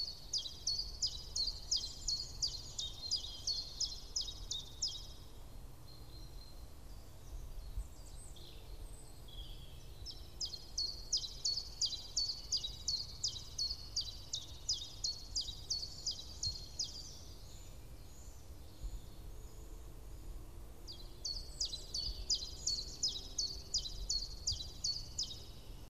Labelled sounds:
Common Chiffchaff (Phylloscopus collybita)
- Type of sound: song